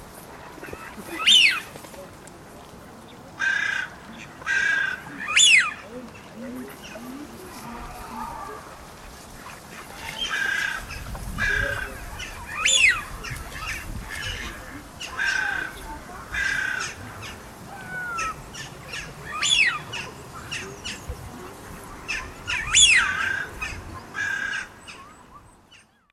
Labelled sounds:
Eurasian Wigeon (Mareca penelope)
- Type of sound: call